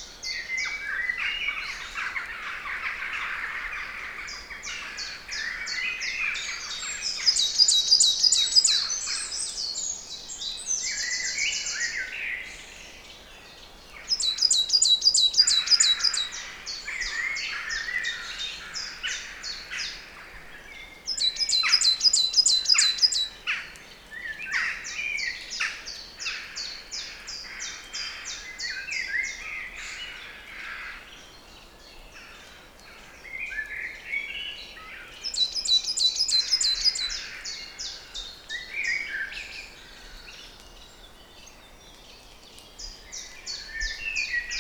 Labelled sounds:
Coal Tit (Periparus ater)
- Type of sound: song